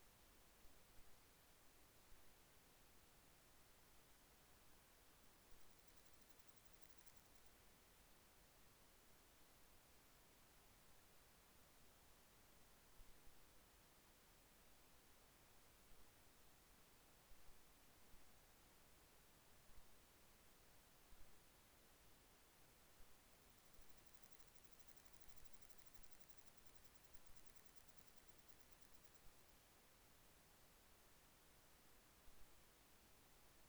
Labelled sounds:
Odontura glabricauda
- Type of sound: calling song